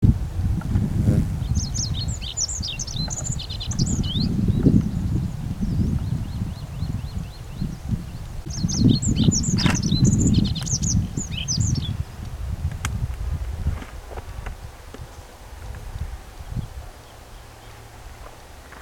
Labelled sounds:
Olive-backed Pipit (Anthus hodgsoni)
- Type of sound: song
- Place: Khonuu, Momskiy Natsional'nyy Ulus, Respublika Sakha (Yakutiya), Russian Federation
- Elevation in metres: 190
- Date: 2021-06-04 08:00